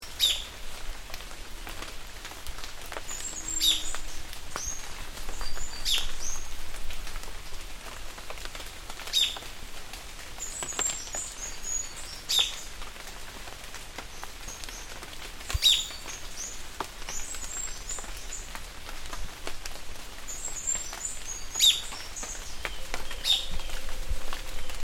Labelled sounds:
Zeledon's Antbird (Percnostola zeledoni)
- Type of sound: call
- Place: Pueblo Rico Risaralda, Montezuma road, Colombia
- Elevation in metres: 1400
- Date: 2018-08-04 09:00